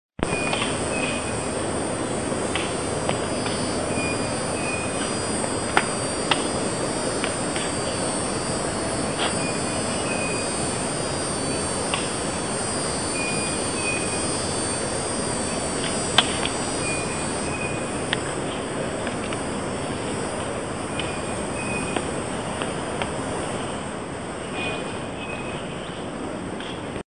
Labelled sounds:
Striped Cuckoo (Tapera naevia)
- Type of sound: call
- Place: Ecoparque El Espino Santa Tecla, La Libertad, El Salvador
- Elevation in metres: 1100
- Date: 2015-03-25 11:00